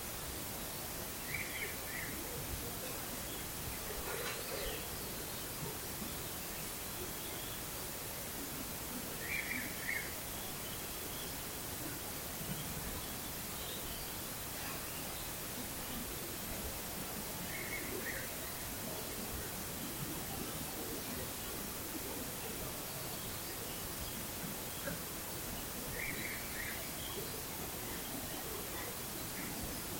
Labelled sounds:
Crested Serpent Eagle (Spilornis cheela)
- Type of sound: call, flight call
- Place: Mount Kerinci, West Sumatra, Sumatra, Indonesia
- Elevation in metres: 2100
- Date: 2015-02-27 11:30